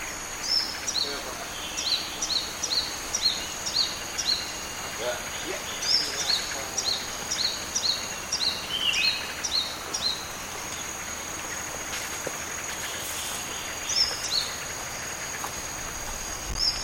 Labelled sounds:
Javan Sunbird (Aethopyga mystacalis)
- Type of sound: call, song
- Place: Carita, West Java, Indonesia
- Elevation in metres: 240
- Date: 2014-09-26 09:00